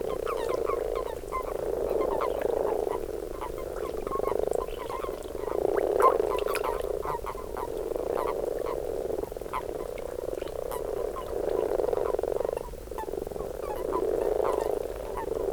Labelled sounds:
Common Frog (Rana temporaria)
- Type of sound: advertisement call